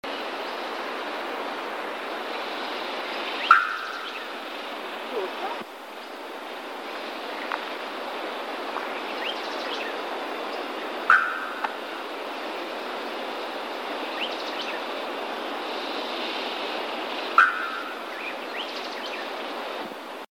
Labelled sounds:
Bearded Bellbird (Procnias averano)
- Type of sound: call
- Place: near Brasso Seco, Northern Range, Trinidad & Tobago
- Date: 2007-04-08